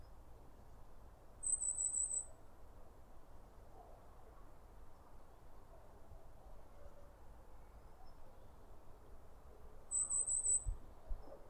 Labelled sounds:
Goldcrest (Regulus regulus)
- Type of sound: call
- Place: Geel, Antwerpen, Vlaanderen, Belgium
- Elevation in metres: 10
- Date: 2017-01-08 16:45